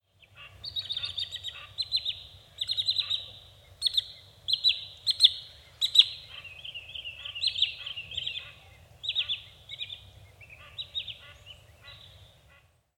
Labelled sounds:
Wood Sandpiper (Tringa glareola)
- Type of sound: call, song
- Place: Skärjavan, Rönnholm, Nordmaling Municipality, Västerbottens län, Sweden
- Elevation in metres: 10
- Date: 2020-05-06 07:00